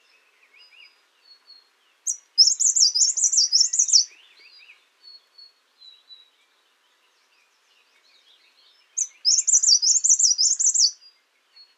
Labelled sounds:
Hartert's Leaf Warbler (Phylloscopus goodsoni)
- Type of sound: song